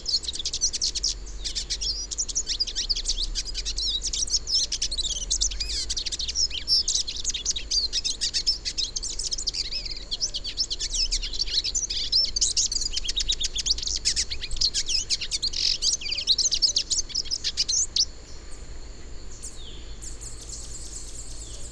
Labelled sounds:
Yellow-bellied Siskin (Spinus xanthogastrus)
- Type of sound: song